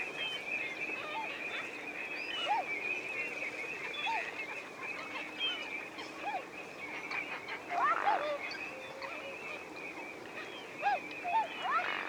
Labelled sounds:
Tundra Swan (Cygnus columbianus)
- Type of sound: call